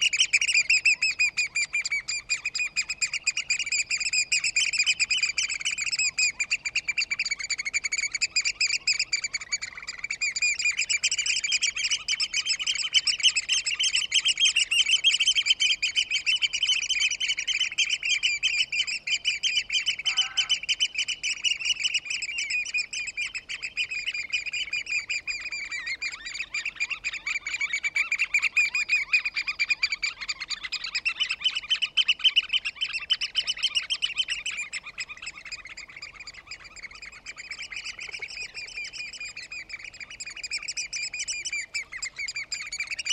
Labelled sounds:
Eurasian Oystercatcher (Haematopus ostralegus)
- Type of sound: call